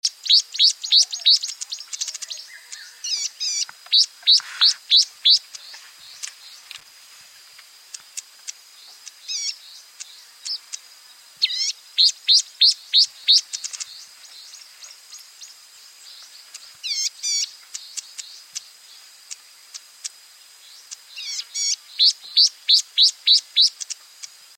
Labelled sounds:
Lazy Cisticola (Cisticola aberrans)
- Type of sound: call
- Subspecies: minor
- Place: Dlinza Forest, Eshowe, South Africa
- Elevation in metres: 540
- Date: 2010-01-08 11:01